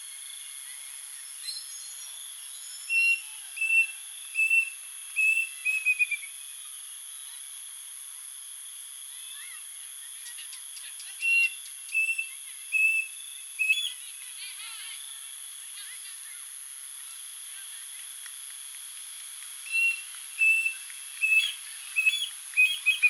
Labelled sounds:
Plaintive Cuckoo (Cacomantis merulinus)
- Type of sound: song